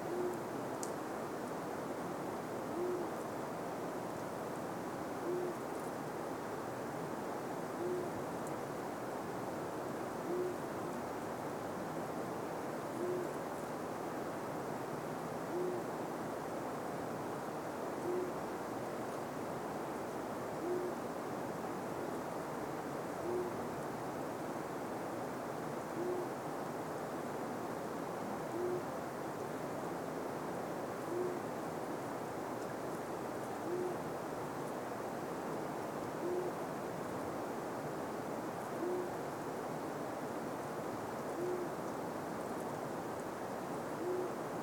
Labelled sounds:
Long-eared Owl (Asio otus)
- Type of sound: song